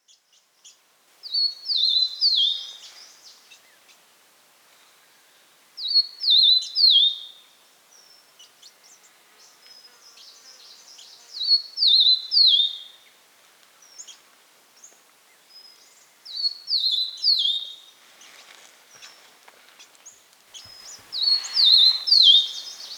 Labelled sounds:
Bar-throated Minla (Actinodura strigula)
- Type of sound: song
- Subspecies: strigula
- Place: Tarkeghyang (near Helambu), Bagmati, Central Region, Nepal
- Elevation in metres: 2750
- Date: 2023-04-01 09:41